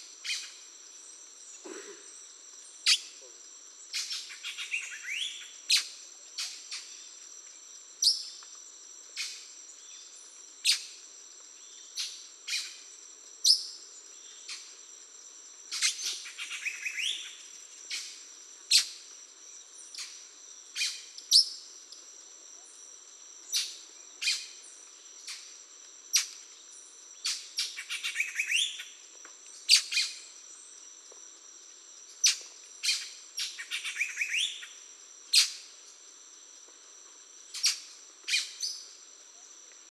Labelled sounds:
Black-headed Saltator (Saltator atriceps)
- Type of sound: song